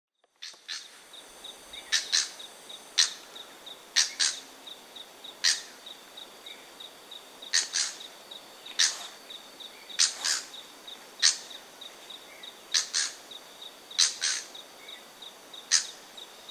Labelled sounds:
White-headed Wren (Campylorhynchus albobrunneus)
- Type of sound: song
- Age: adult
- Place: Area natural el sutu Mistrato, Risaralda, Colombia
- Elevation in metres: 1800
- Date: 2023-04-15 10:30